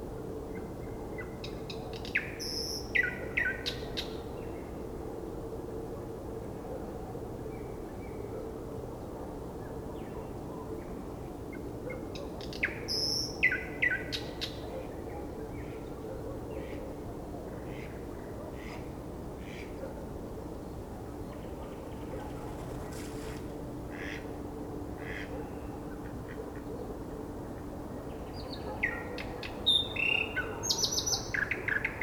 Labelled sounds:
Thrush Nightingale (Luscinia luscinia)
- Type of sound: song